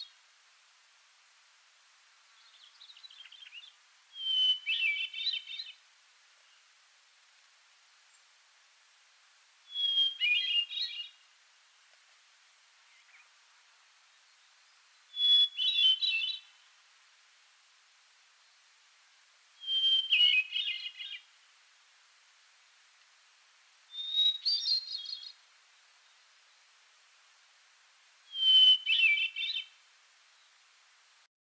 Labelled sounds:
Hermit Thrush (Catharus guttatus)
- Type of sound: song